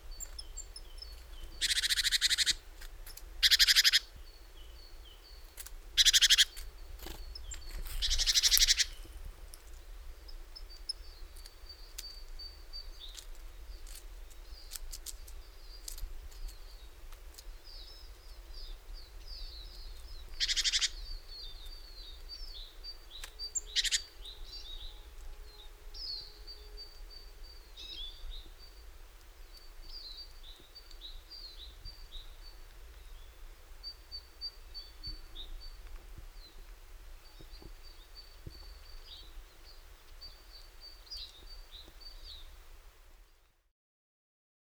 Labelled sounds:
Great Tit (Parus major)